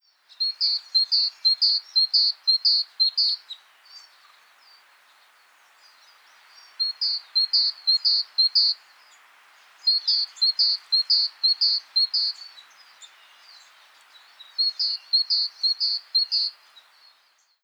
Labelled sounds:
Great Tit (Parus major)
- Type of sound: song
- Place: Kõrgessaare Parish, Hiiumaa, Estonia
- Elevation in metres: 20
- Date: 2021-05-11 08:00